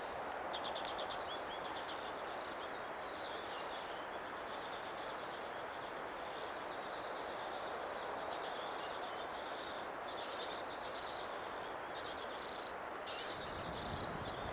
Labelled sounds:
Brambling (Fringilla montifringilla)